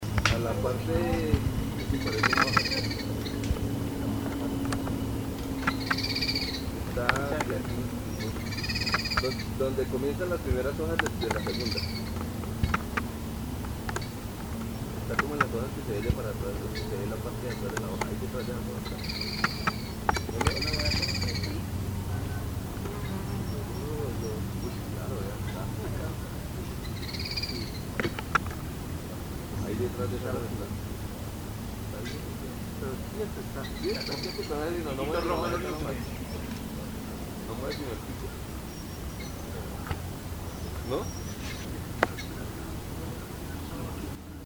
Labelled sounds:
Grass-green Tanager (Chlorornis riefferii)
- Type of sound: song
- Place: Colombia Parque Nacional Natural Chingaza, Cundinamarca, Colombia
- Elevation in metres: 2900
- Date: 2012-08-01 10:23